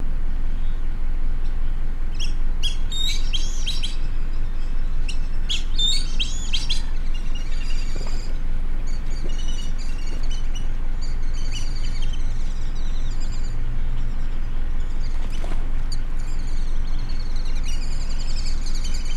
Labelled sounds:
Black-bellied Whistling Duck (Dendrocygna autumnalis)
- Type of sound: call
- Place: Lake City, Columbia County, Florida, United States
- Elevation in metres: 60
- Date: 2022-01-02 07:00
- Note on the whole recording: Unmodified recording made at dawn almost 2 years ago during visit to Lake City, FL at a small pond within the city limits. About 15 birds were foraging and preening together on grassy shore next to pond. Plumage indicated birds in excellent condition. Recording made from car. Temp. 69 F per recording